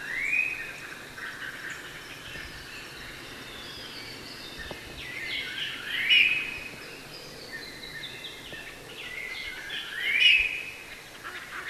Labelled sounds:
Tanzanian Illadopsis (Illadopsis distans)